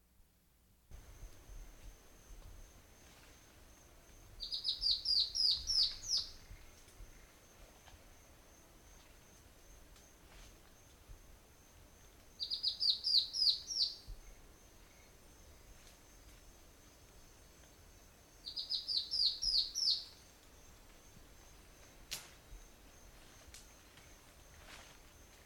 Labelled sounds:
Black-throated Antbird (Myrmophylax atrothorax)